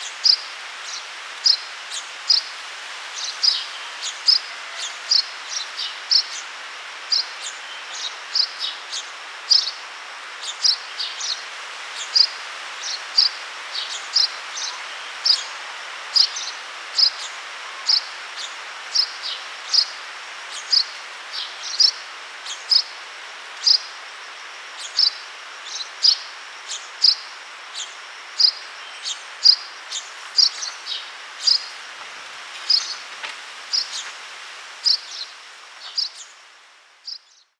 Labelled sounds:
Eurasian Tree Sparrow (Passer montanus)
- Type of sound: call